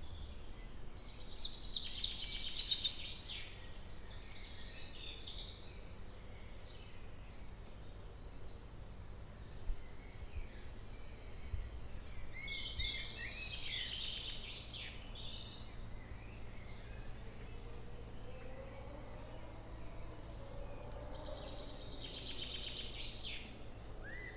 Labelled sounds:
Iberian Chiffchaff (Phylloscopus ibericus)
- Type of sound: song